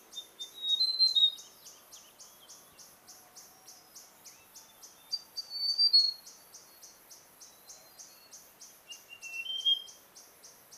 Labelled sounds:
Mountain Tailorbird (Phyllergates cucullatus)